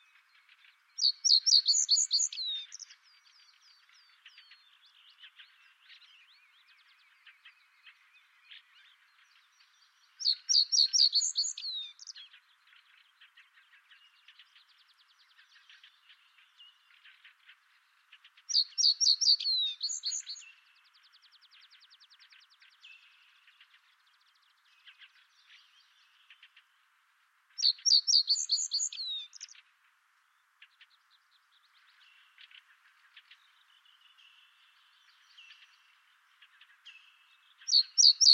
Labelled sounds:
Common Reed Bunting (Emberiza schoeniclus)
- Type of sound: song